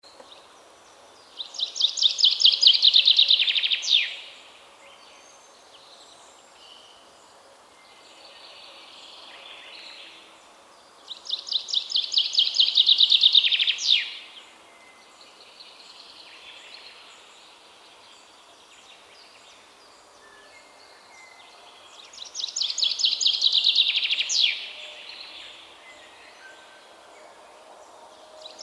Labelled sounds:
Common Chaffinch (Fringilla coelebs)
- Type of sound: song
- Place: Naturpark Stromberg-Heuchelberg, Baden-Württemberg, Germany
- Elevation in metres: 420
- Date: 2014-04-07
- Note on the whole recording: Noon